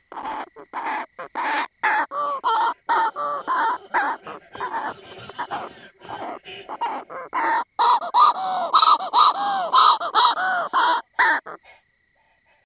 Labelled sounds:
Townsend's Shearwater (Puffinus auricularis)
- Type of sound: call